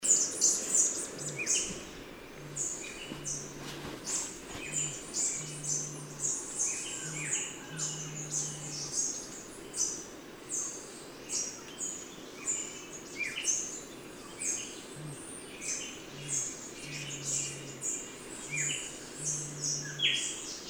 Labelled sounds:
Horned Guan (Oreophasis derbianus)
- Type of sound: call, song
- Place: Campamento El Triunfo, Chiapas, Mexico
- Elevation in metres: 1900
- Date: 2015-03-25 06:13
- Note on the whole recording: singing upslope, then flew after 1:37 with calls, called more, and seemed to move again after a steady series of little clicks 2:15 to 4:00 and a few chonks and growls, e.g., 2:27, 3:00, and 3:38, all influenced by my major wood-wren problem; 2nd recording of this individual